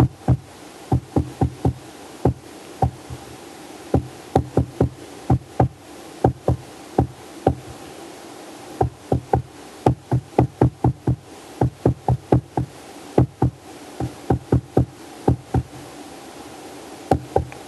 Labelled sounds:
Black Woodpecker (Dryocopus martius)
- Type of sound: drumming